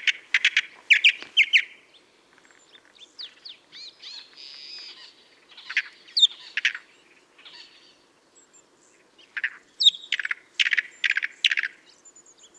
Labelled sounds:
Chilean Mockingbird (Mimus thenca)
- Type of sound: song